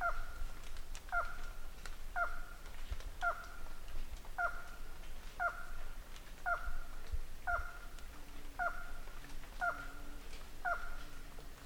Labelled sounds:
Cryptic Forest Falcon (Micrastur mintoni)